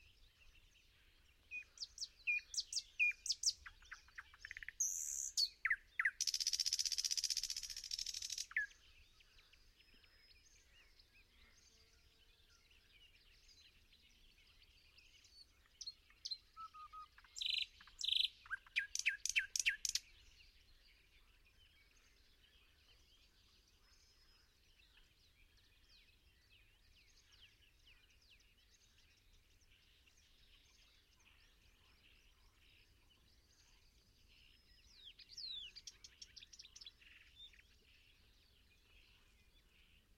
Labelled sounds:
Thrush Nightingale (Luscinia luscinia)
- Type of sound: song